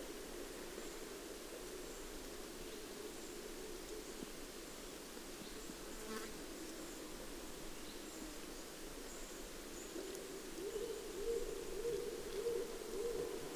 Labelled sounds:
Stock Dove (Columba oenas)
- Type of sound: song